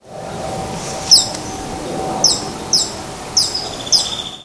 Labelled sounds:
Scale-throated Hermit (Phaethornis eurynome)
- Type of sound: call
- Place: Serra da Cantareira State Park. São Paulo, Brazil
- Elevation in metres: 800
- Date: 2014-01-19 09:00
- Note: bird in the forest